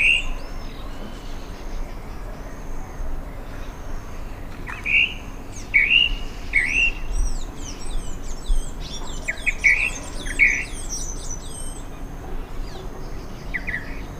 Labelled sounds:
Tropical Mockingbird (Mimus gilvus)
- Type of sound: song